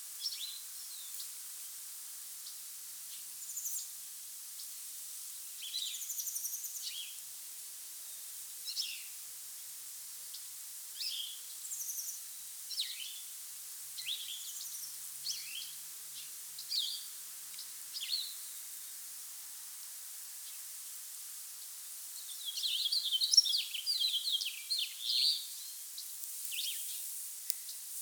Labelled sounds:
Cassin's Vireo (Vireo cassinii)
- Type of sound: song